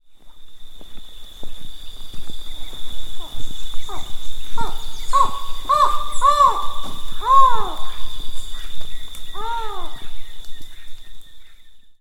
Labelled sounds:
Collared Forest Falcon (Micrastur semitorquatus)
- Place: Parque Nacional Iguazú (Ruta 101), Argentina
- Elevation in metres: 240
- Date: 2021-06-11 07:30
- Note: Individual vocalizing from a distance of 50m aproximatly